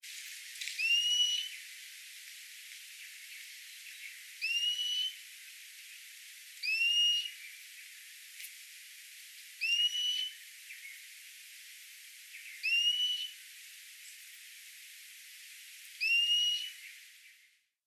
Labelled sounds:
Grey-capped Tyrannulet (Phyllomyias griseocapilla)
- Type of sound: call
- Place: Itatiaia National Park - Agulhas Negras road, Brazil
- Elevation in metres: 1800
- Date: 2015-12-17 14:30